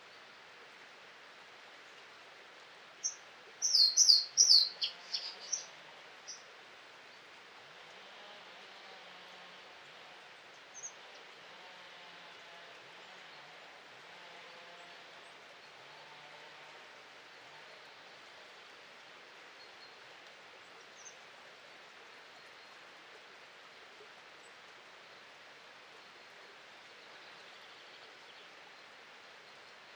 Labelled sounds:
White-throated Dipper (Cinclus cinclus)